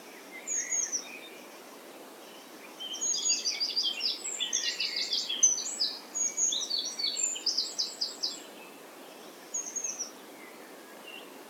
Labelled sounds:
Eurasian Blue Tit (Cyanistes caeruleus)